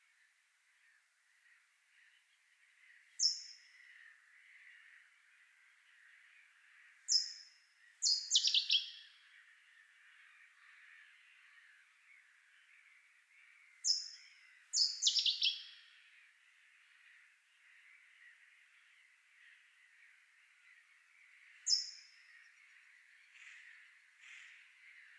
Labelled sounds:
Cetti's Warbler (Cettia cetti)
- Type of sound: Night song